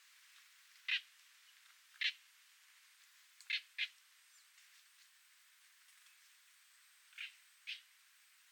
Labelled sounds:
House Wren (Troglodytes aedon)
- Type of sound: call
- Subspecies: beani
- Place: San Miguel, Cozumel, Quintana Roo, Mexico
- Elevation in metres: 10
- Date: 2016-08-11 15:00